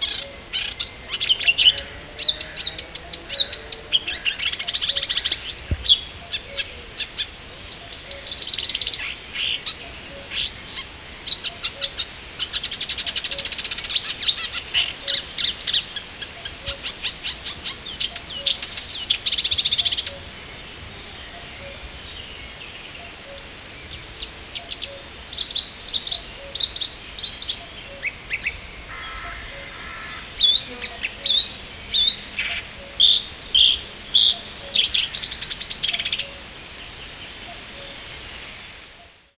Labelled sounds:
Marsh Warbler (Acrocephalus palustris)
- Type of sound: song